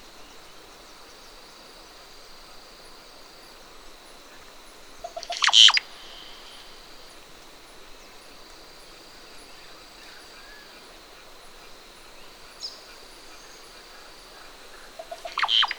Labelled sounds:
Dusky-green Oropendola (Psarocolius atrovirens)
- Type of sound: song